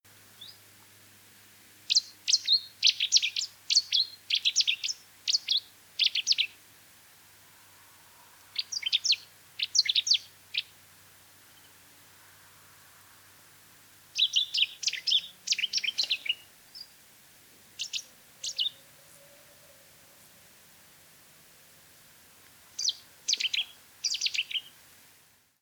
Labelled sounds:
Cetti's Warbler (Cettia cetti)
- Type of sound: call, song
- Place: Saulgé, Vienne, Nouvelle-Aquitaine, France
- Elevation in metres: 130
- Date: 2020-10-10 15:00